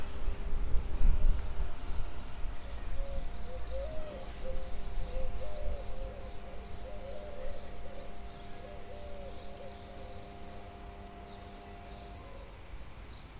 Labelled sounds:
Short-toed Treecreeper (Certhia brachydactyla)
- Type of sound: call
- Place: Baix Camp (near Cambrils), Tarragona, Catalunya, Spain
- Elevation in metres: 20
- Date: 2020-06-20 10:30